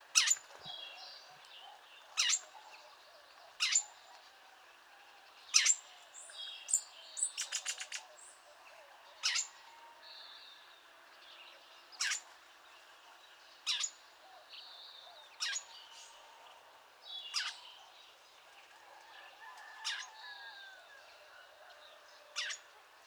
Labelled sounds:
White-throated Towhee (Melozone albicollis)
- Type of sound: call
- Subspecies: albicollis
- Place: San Pablo Etla, Oaxaca, Mexico
- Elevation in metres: 1700
- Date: 2021-04-04 07:30